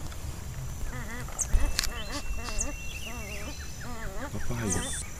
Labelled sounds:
Orinoco Goose (Neochen jubata)
- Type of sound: call, song
- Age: adult
- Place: Aruanã - GO (near Aruanã), Aruanã, Goiás, Brazil
- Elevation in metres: 260
- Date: 2024-03-22 9:15
- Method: in the hand